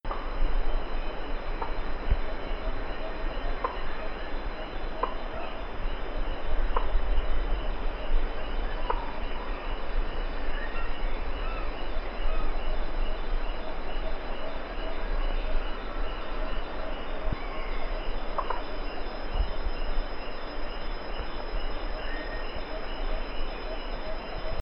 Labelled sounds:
Red-billed Malkoha (Zanclostomus javanicus)
- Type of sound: call
- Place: Sarawak; Sri Aman Division, Batang Ai National Park, Lubang Baya field station, Malaysia
- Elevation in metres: 150
- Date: 2017-09-29 09:05
- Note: ridgeline above river in primary forest Field Number: SWK2017 JRS 37